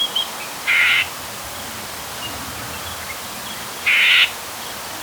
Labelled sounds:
Common Whitethroat (Curruca communis)
- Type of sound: alarm call
- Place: Klerksdorp, Southern DC, North West, South Africa
- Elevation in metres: 1300
- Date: 2019-02-06 15:30
- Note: Calling from low shrubs near to dam